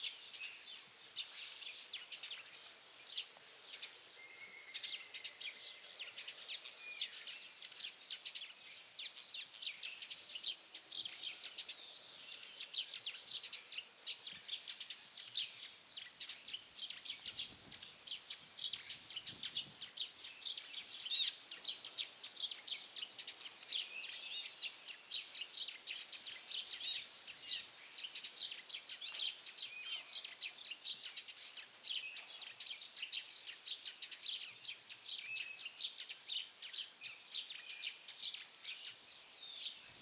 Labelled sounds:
Eurasian Tree Sparrow (Passer montanus)